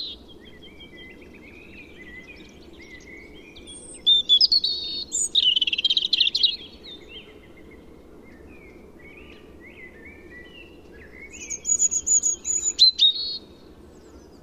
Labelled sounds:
European Robin (Erithacus rubecula)
- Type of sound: song